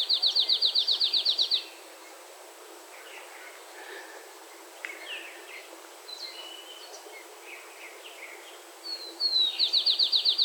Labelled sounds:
Field Sparrow (Spizella pusilla)
- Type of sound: song